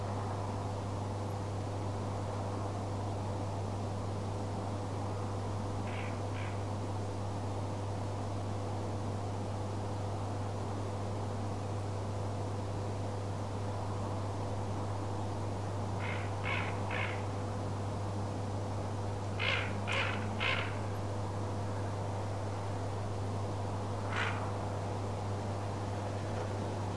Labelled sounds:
Tufted Duck (Aythya fuligula)
- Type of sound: flight call, nocturnal flight call
- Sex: male
- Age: adult
- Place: Stratford-on-Avon District (near Earlswood), Warwickshire, England, United Kingdom
- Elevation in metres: 140
- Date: 2022-05-04 23:06
- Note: No modifications made to this recording of a male Tufted Duck flying over a suburban garden at night. The Tufted Duck is a common resident on two nearby canal feeder reservoirs but is seldom heard. This may be because they are generally quiet, particularly at nigh,t but it may just be that the calls do not travel very far